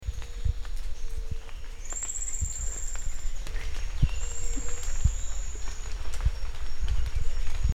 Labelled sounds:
Olivaceous Piculet (Picumnus olivaceus)
- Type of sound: song?
- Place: P.N. Mana Dulce, Cundinamarca?, Colombia
- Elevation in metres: 500
- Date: 2008-02-18 07:10
- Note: For the record